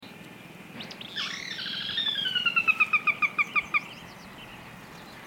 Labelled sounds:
Sora (Porzana carolina)
- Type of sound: song
- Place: Revelstoke, Columbia-Shuswap, British Columbia, Canada
- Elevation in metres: 440
- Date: 2016-06-12 10:30